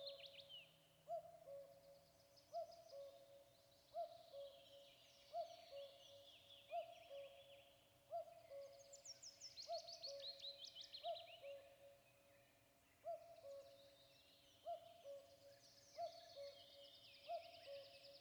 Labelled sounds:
Common Cuckoo (Cuculus canorus)
- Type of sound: song